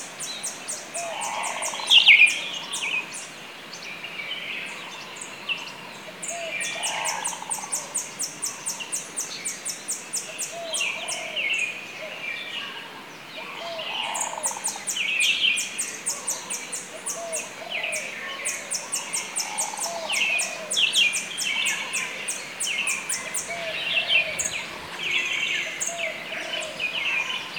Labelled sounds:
Red Fody (Foudia madagascariensis)